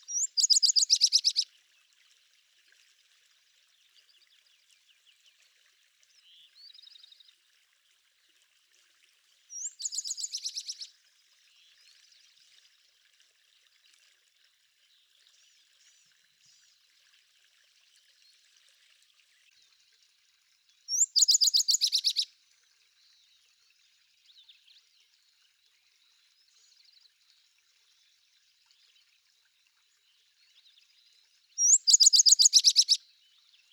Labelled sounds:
Oaxaca Sparrow (Aimophila notosticta)
- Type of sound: song